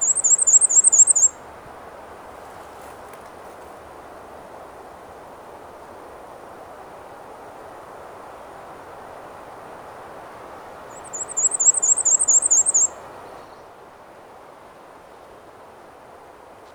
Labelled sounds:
Black-and-white Warbler (Mniotilta varia)
- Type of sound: song